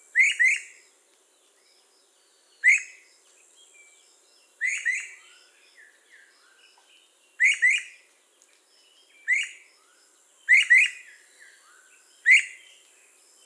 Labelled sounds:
Greater Necklaced Laughingthrush (Pterorhinus pectoralis)
- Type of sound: call